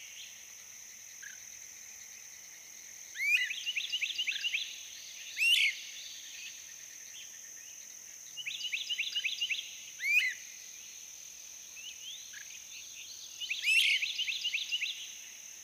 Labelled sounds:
Great Crested Flycatcher (Myiarchus crinitus)
- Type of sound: dawn song